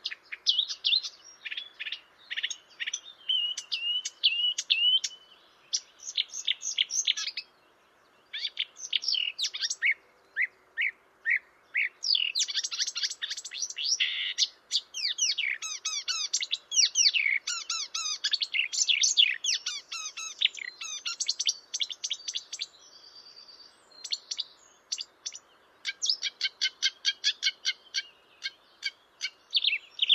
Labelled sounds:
Marsh Warbler (Acrocephalus palustris)
- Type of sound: song